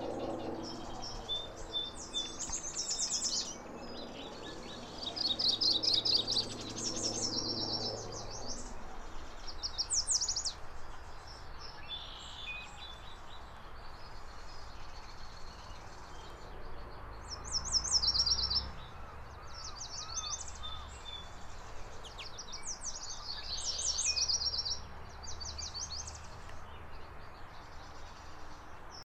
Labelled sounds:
American Yellow Warbler (Setophaga aestiva)